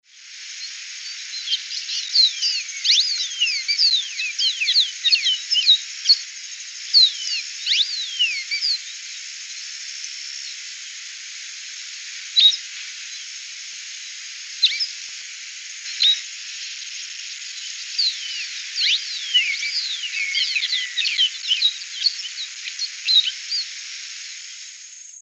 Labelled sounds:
Marsh Seedeater (Sporophila palustris)
- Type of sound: song
- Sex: male
- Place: Bañado Santa Rosa, Alvear, Corrientes, -28.57, -56.34, Argentina
- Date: 2003-12-04 10:30
- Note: One territorial male singing in marsh vegetation